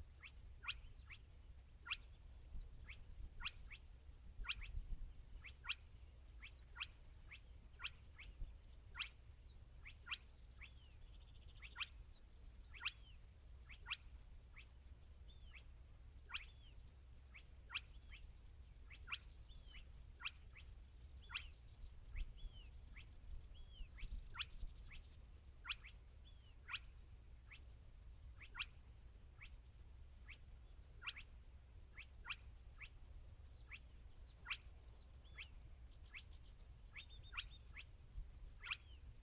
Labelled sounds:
Spotted Crake (Porzana porzana)
- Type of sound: song